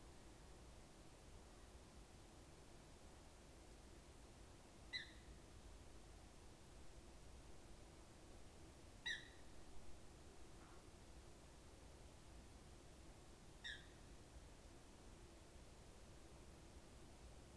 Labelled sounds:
Eurasian Coot (Fulica atra)
- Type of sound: nocturnal flight call
- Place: Otegem, Belgium
- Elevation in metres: 30
- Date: 2023-04-26 03:08
- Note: nocturnal recording